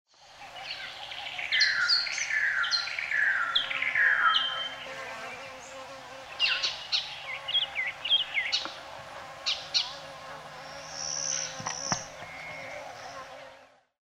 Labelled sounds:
White-crested Helmetshrike (Prionops plumatus)
- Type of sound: call
- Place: Kiang West, Lower River, Gambia
- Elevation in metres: 40
- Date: 2018-06-22 07:30